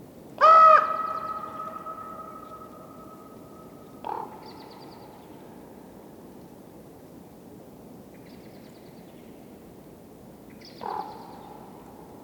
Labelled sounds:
Northern Raven (Corvus corax)